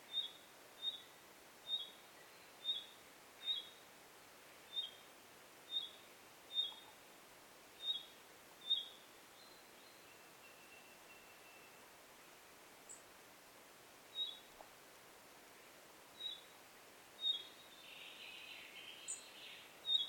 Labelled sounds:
Red-breasted Flycatcher (Ficedula parva)
- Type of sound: song